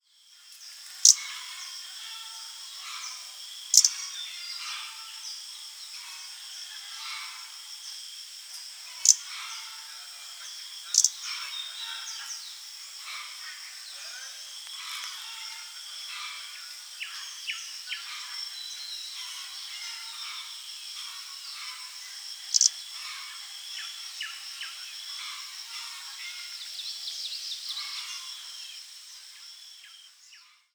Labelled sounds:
Kamchatka Leaf Warbler (Phylloscopus examinandus)
- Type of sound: call
- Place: Katikutana, Kabupaten Sumba Tengah, Nusa Tenggara Timur, Indonesia
- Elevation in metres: 460
- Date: 2016-04-19 14:00